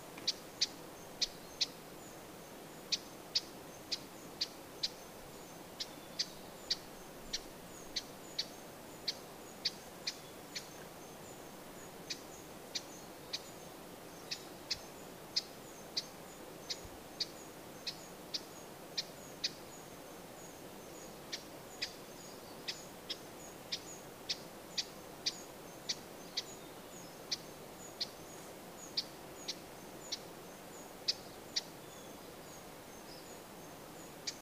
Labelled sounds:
Taiwan Bush Warbler (Locustella alishanensis)
- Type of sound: call